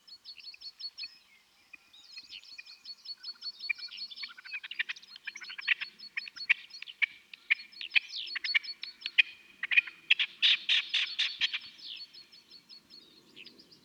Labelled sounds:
Rock Partridge (Alectoris graeca)
- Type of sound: song